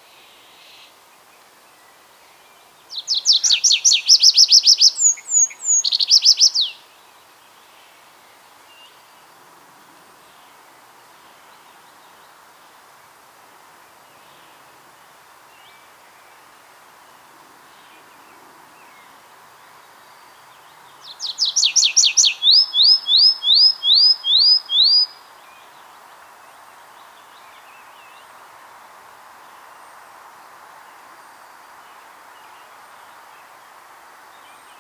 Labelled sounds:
Tree Pipit (Anthus trivialis)
- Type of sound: song